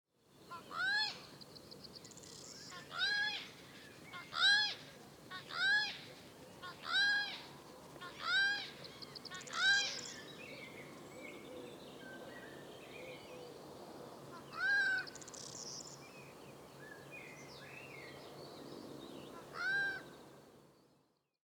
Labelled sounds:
Eurasian Jay (Garrulus glandarius)
- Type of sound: aberrant, call
- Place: Souel, Tarn, Occitanie, France
- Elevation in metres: 240
- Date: 2024-04-13 09:50